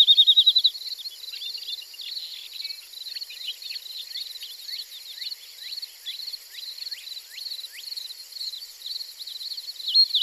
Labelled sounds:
Field Sparrow (Spizella pusilla)
- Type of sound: dawn song